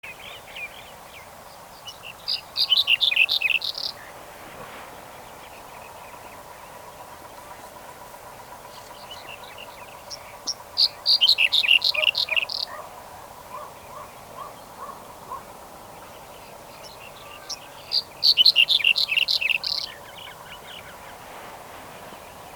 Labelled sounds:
Red-headed Bunting (Emberiza bruniceps)
- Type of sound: song
- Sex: male
- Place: Kazminwody, Saryagash District, South Kazakhstan, Kazakhstan
- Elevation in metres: 360
- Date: 2014-05-13 06:00